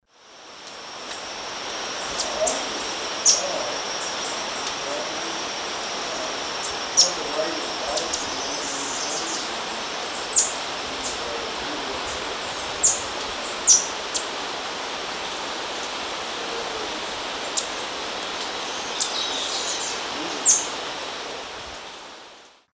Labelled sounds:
Golden Tanager (Tangara arthus)
- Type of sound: call
- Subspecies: aequatorialis
- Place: Zamora-Chinchipe: Río Bombuscaro, Ecuador
- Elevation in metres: 1000